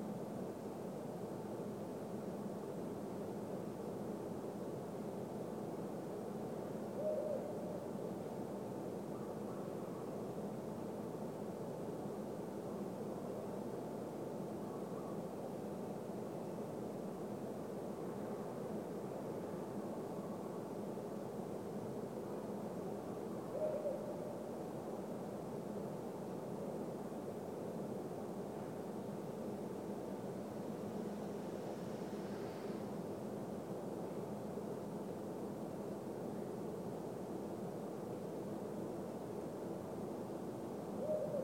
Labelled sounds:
Himalayan Owl (Strix nivicolum)
- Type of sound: song